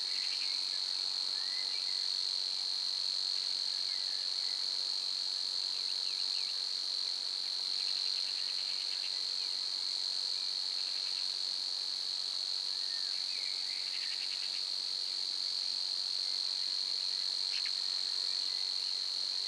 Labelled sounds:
Savi's Warbler (Locustella luscinioides)